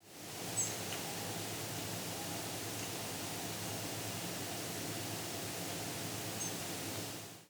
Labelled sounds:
European Robin (Erithacus rubecula)
- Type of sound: nocturnal flight call
- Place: Cordes-sur-Ciel, Tarn, Occitanie, France
- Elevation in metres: 280
- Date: 2021-10-14 00:50
- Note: High-pass filtered (1000Hz, 6dB). hd-p2 + clippy em272 + 30cm eo parabola